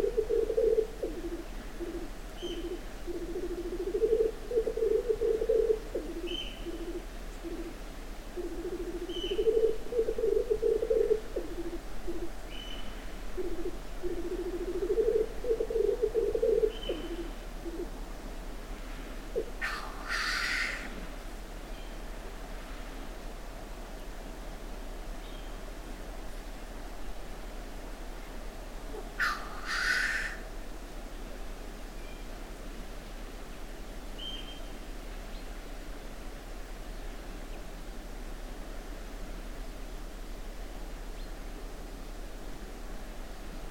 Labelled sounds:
Black Grouse (Lyrurus tetrix)